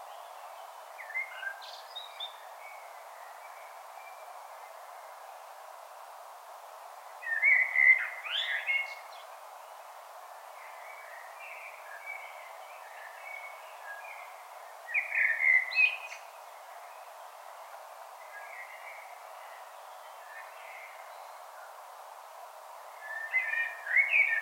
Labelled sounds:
Common Blackbird (Turdus merula)
- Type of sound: song